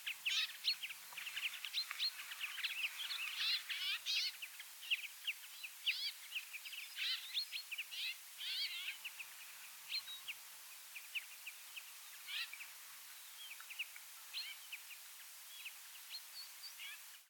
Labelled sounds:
Brambling (Fringilla montifringilla)
- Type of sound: flight call
- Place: Stolowe Mts. National Park, Powiat kłodzki, Dolnośląskie, Poland
- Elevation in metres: 750
- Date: 2022-10-20 11:00